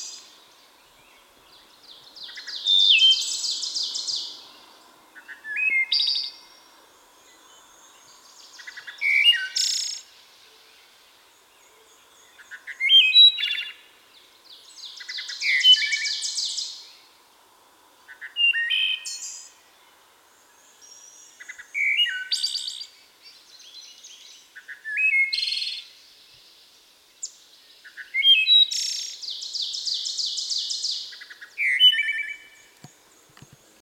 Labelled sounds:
Wood Thrush (Hylocichla mustelina)
- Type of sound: song